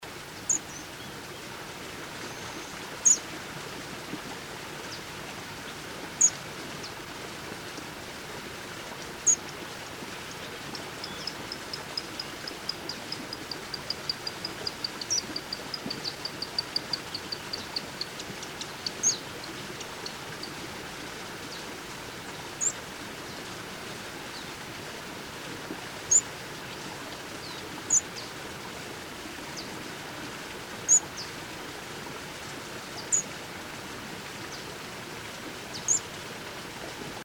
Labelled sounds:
Brown-capped Tit-Spinetail (Leptasthenura fuliginiceps)
- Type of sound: call
- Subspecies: paranensis
- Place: Salta: Finca El Candado, Argentina
- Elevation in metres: 2920
- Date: 2009-03-27 12:00
- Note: Seen well. Ticking call is thornbird. Tape ref. B 415-423